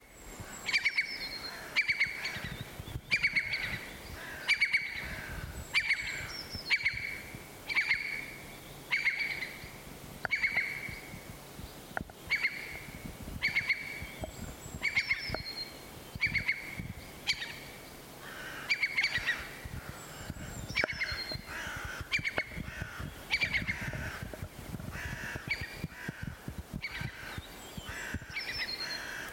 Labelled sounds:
Eurasian Curlew (Numenius arquata)
- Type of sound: alarm call
- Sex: male
- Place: Åkerbäcken, Orrböle., Vännäs, Västerbotten County, Sweden
- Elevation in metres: 130
- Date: 2013-06-19 03:21
- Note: Alarming, half-fledged young on the fields